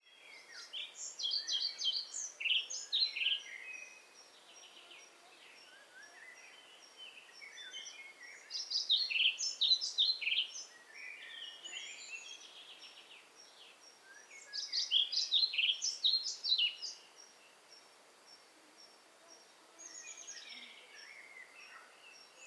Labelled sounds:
European Pied Flycatcher (Ficedula hypoleuca)
- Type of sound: call, song
- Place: Sobibór Forest, Włodawa, włodawski, lubelskie, Poland
- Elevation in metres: 170
- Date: 2022-05-31 19:00